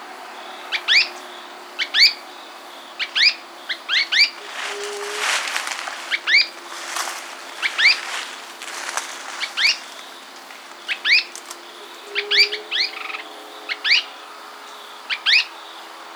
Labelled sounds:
Azara's Spinetail (Synallaxis azarae)
- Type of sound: song